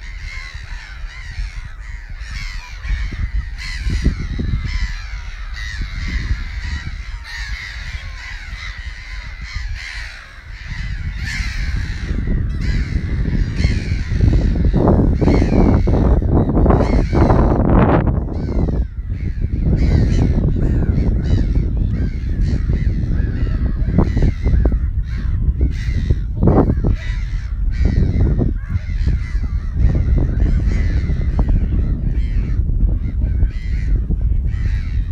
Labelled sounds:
Grey-headed Gull (Chroicocephalus cirrocephalus)